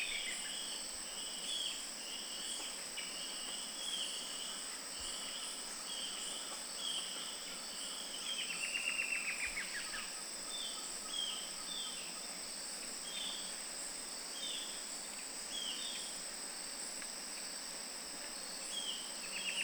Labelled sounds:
Todd's Antwren (Herpsilochmus stictocephalus)
- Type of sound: call